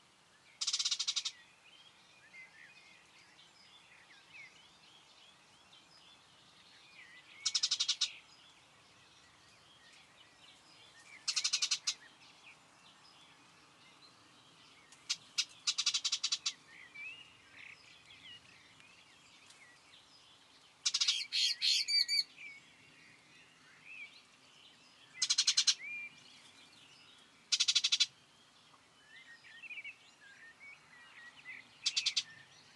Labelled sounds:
Melodious Warbler (Hippolais polyglotta)
- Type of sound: call
- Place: Arrondissement de Clermont (near Airion), Oise, Hauts-de-France, France
- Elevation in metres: 80
- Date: 2021-06-28 21:15
- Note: Hello, I would like to know what is the bird which is calling. I thought about a house sparrow or a Eurasian tree sparrow first but talking with someone, it could possibly be a warbler from Sylviidae family like eurasian blackcap, garden warbler, lesser whitethroat or common whitethroat. Could you enlighten me ? Thank you very much Ps : there is also a common blackbird on the recording